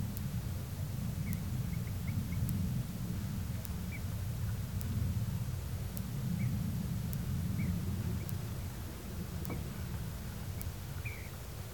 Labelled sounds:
Eurasian Dotterel (Charadrius morinellus)
- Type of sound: nocturnal flight call
- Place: Lasseubetat, Pyrénées-Atlantiques, Nouvelle-Aquitaine, France
- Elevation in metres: 300
- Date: 2023-08-21 04:48